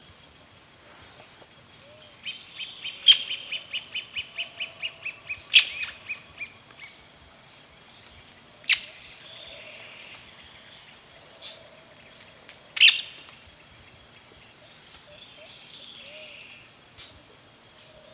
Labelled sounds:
Rufous Hornero (Furnarius rufus)
- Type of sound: call
- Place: Intervales National Park, Sao Paulo, Brazil
- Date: 2004-08-07 08:00
- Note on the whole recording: ID certainty 100%. (Archiv. tape 332 side B track 22 seq. A)